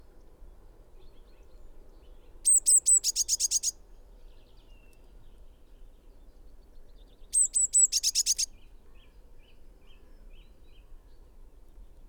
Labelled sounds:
Eurasian Blue Tit (Cyanistes caeruleus)
- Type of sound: song
- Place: Ryedale District (near West Lutton), North Yorkshire, England, United Kingdom
- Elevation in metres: 100
- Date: 2016-02-29 07:33